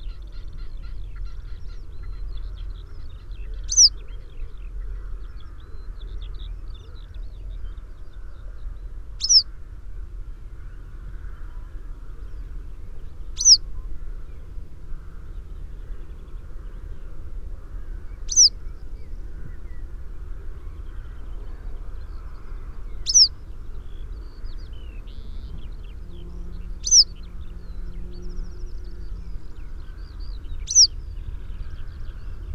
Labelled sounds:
Western Yellow Wagtail (Motacilla flava)
- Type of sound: call